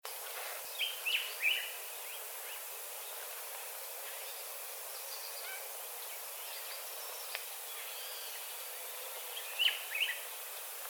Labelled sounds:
Black-headed Grosbeak (Pheucticus melanocephalus)
- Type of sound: song
- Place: La Cumbre, Cerro San Felipe, Oaxaca, Mexico
- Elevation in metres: 2740
- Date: 2000-03-17 07:30